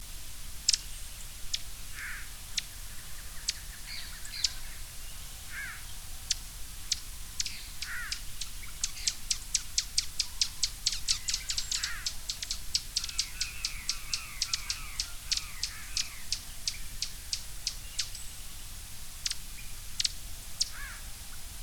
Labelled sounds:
Swallow-tailed Hummingbird (Eupetomena macroura)
- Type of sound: call
- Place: Chapada dos Guimaraes, Mato Grosso, Brazil
- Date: 2005-07-20 06:15
- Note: ID certainty 100%. (Archiv. tape 371 side B track 27 seq. A)